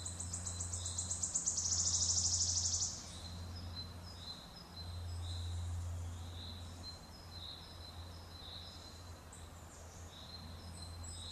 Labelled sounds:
Wood Warbler (Phylloscopus sibilatrix)